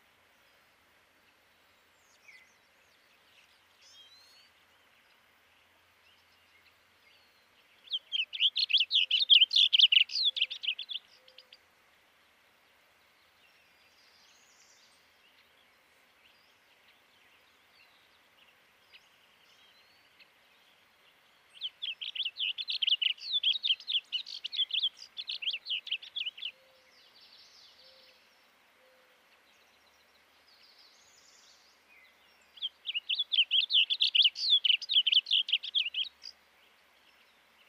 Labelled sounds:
Blue Grosbeak (Passerina caerulea)